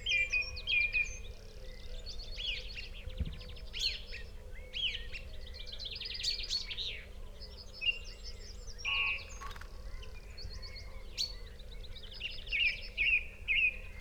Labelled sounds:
Song Thrush (Turdus philomelos)
- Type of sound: song